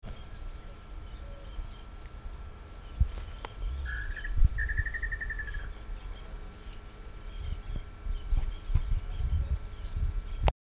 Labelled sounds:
Small-billed Tinamou (Crypturellus parvirostris)
- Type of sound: song
- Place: Iporá, State of Goiás, Brazil
- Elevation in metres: 600
- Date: 2014-12-30 06:34
- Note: The song was recorded in altered Cerrado sensu stricto. I thank Ruan Henrique Silveira Martins and Iago Bueno Magalhães for help during fieldwork